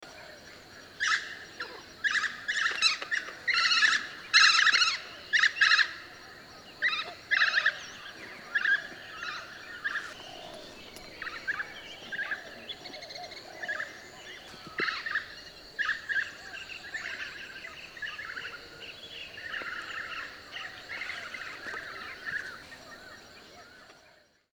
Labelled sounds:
Great Slaty Woodpecker (Mulleripicus pulverulentus)
- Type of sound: call
- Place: Tmat Boey, Preah Vihear Province, Cambodia
- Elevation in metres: 90
- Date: 2012-12-29 06:34